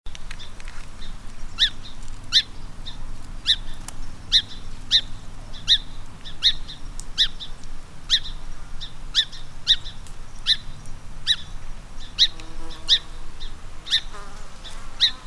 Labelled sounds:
Song Sparrow (Melospiza melodia)
- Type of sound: call
- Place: Rocky Point Bird Observatory, Metchosin, Vancouver Island, BC, Canada
- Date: 2012-08-24 11:27
- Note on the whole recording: two individuals; agitated Recorded on a Marantz PMD661 recorder using a Sennheiser ME66 microphone